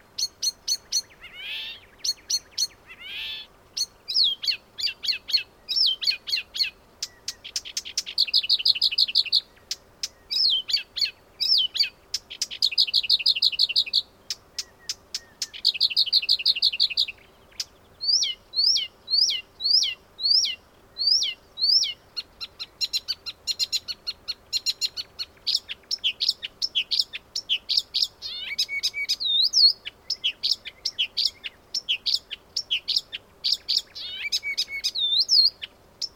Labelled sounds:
Blyth's Reed Warbler (Acrocephalus dumetorum)
- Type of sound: song